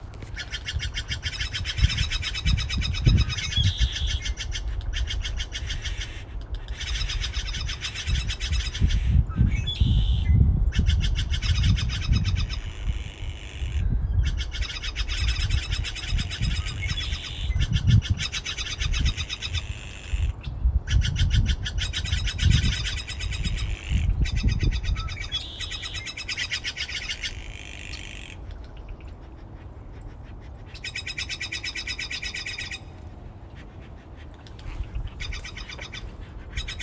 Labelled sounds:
Steller's Jay (Cyanocitta stelleri)
- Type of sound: call, song
- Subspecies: stelleri
- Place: Ballinger Park, Mountlake Terrace, Snohomish County, Washington, United States
- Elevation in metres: 90
- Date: 2019-01-28 10:52
- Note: Group of 11 individuals in a hawthorn. Most were vocalizing using a variety of call repertoire, but occasionally one or 2 would break into complex sotto voce song